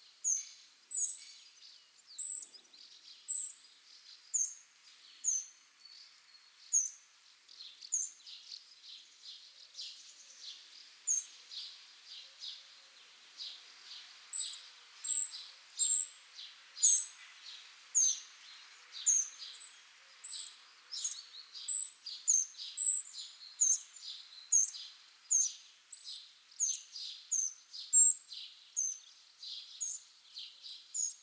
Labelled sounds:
Eurasian Wren (Troglodytes troglodytes)
- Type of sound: call